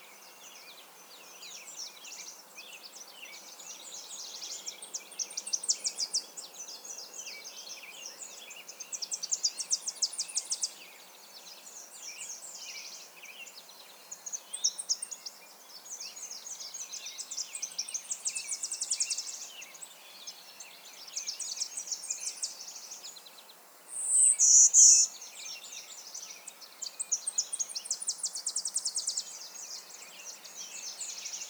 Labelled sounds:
Golden-winged Warbler (Vermivora chrysoptera)
- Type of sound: song